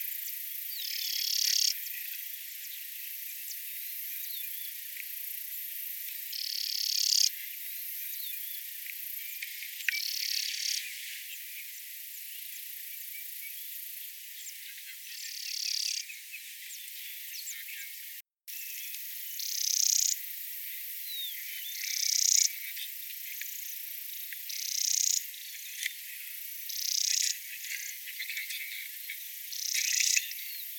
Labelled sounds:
Winding Cisticola (Cisticola marginatus)
- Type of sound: call
- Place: Bariadi, Shinyanga Region, Tanzania
- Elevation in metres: 1600
- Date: 2018-06-11 10:30
- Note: In the dry savannah. Not far from a family of lions. Another Cisticola marginatus? Thanks for help. Bernard ID confirmed by Bram Piot and James Bradley